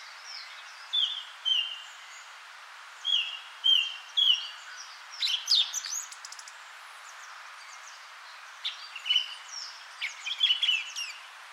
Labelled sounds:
Song Thrush (Turdus philomelos)
- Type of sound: song